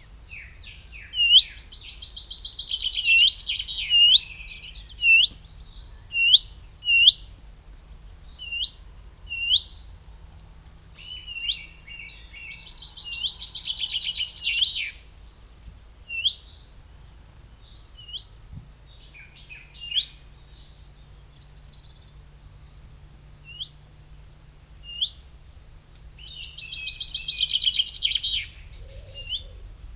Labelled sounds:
Willow Warbler (Phylloscopus trochilus)